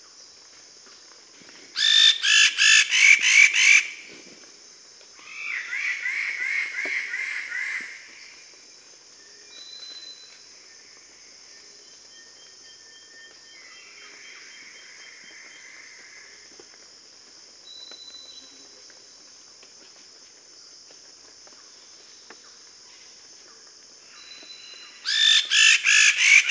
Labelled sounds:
Standardwing (Semioptera wallacii)
- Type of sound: song